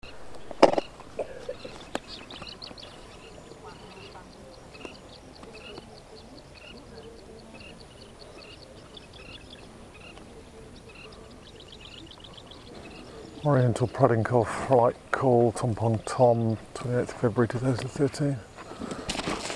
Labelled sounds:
Oriental Pratincole (Glareola maldivarum)
- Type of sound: flight call
- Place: Kompong Thom, Cambodia
- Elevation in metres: 10
- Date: 2013-02-28 06:30
- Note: Birds flying overhead in the grasslands near the town